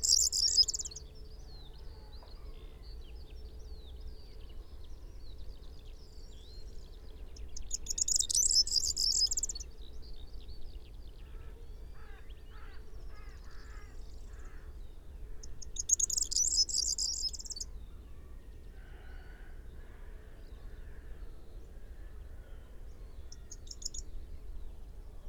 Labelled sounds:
Corn Bunting (Emberiza calandra)
- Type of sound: song